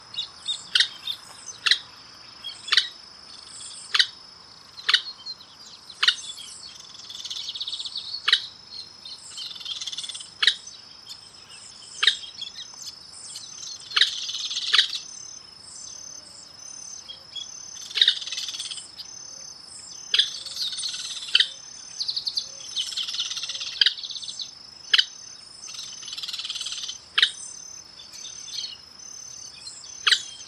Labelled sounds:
Blackish Rail (Pardirallus nigricans)
- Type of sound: call
- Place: Setor Samambaia, mata seca, perto da UFG-Agronomia, Goiânia-Goiás, Brazil
- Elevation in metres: 750
- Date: 2020-02-04 7:49